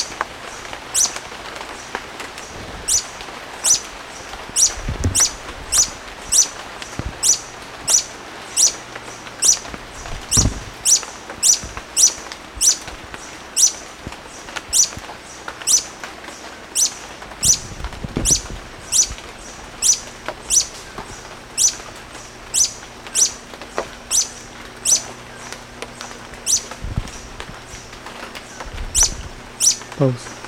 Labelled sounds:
Long-billed Hermit (Phaethornis longirostris)